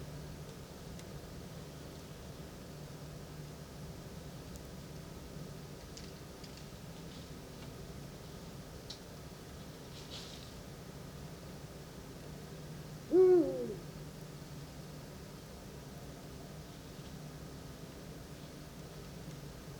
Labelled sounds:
Eurasian Eagle-Owl (Bubo bubo)
- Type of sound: song